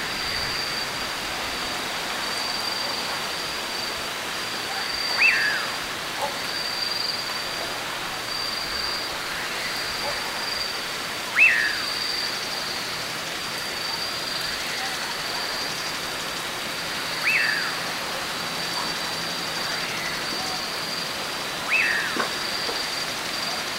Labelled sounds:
Pauraque (Nyctidromus albicollis)
- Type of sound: song